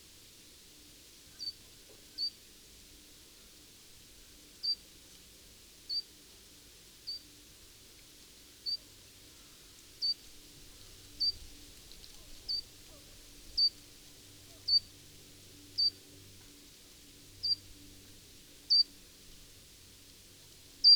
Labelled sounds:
Short-toed Treecreeper (Certhia brachydactyla)